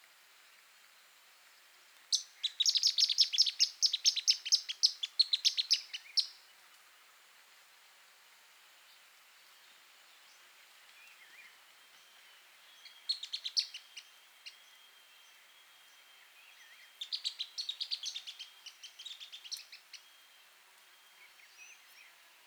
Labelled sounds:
River Tyrannulet (Serpophaga hypoleuca)
- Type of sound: duet, song
- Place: Puerto Rico, Manuripi, Pando Department, Bolivia
- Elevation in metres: 170
- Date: 2022-09-19 09:04